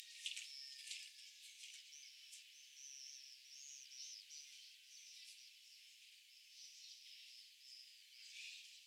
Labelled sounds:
Iago Sparrow (Passer iagoensis)
- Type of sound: call
- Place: Tarrafal, Tarrafal de São Nicolau, Cape Verde
- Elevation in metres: 10
- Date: 2022-04-17 09:30